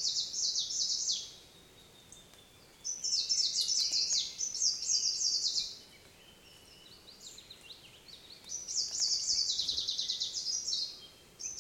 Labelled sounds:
Greenish Warbler (Phylloscopus trochiloides)
- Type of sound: song